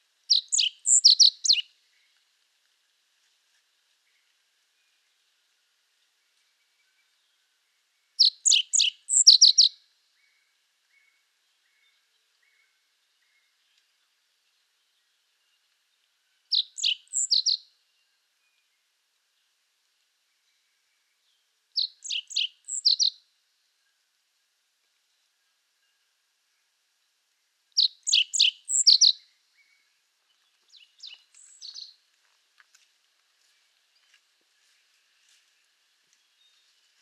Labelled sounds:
Rusty Sparrow (Aimophila rufescens)
- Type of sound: song